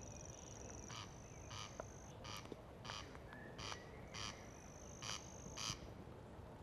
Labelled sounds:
Corn Crake (Crex crex)
- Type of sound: song
- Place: Bilyavtsi, Brodivs'kyi district, Lviv Oblast, Ukraine
- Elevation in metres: 200
- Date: 2021-07-03 21:00